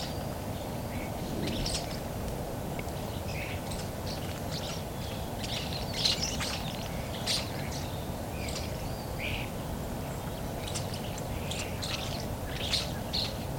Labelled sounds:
Common Starling (Sturnus vulgaris)
- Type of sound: song